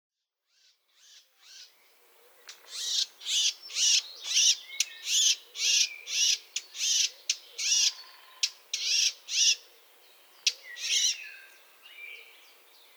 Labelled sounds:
Eurasian Blackcap (Sylvia atricapilla)
- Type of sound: alarm call
- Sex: male
- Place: Rotlia Stange, County of Hedmark, Norway
- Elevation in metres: 150
- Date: 2014-05-13 17:30
- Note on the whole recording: Alarm response after playback of sylvia borin